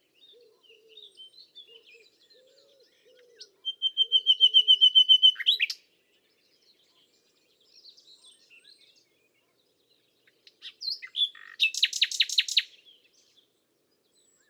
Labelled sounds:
Common Nightingale (Luscinia megarhynchos)
- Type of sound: song